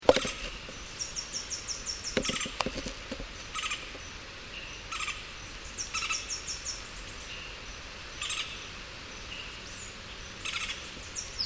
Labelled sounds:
Crimson-crested Woodpecker (Campephilus melanoleucos)
- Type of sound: song
- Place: Conde, Paraiba, Brazil
- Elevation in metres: 26
- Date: 2013-12-07 08:30
- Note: First, the bird was heard and subsequently observed in a canopy (5 m high) of a riparian forest (on Rio Água Boa), and then flew far been recorded. Equipment: recorder (Marantz PMD660) with microphone (ME Sennheise 66)